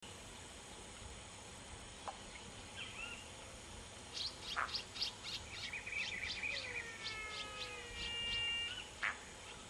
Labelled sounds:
Southern Rough-winged Swallow (Stelgidopteryx ruficollis)
- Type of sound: song
- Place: near Minas, Lavalleja, Uruguay
- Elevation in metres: 00
- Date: 2006-10-07 8:35